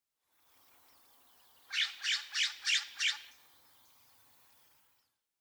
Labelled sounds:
California Scrub Jay (Aphelocoma californica)
- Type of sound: flight call
- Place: Hollenbeck Canyon Trail, Jamul, San Diego County, California, United States
- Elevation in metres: 240
- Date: 2011-03-24 08:38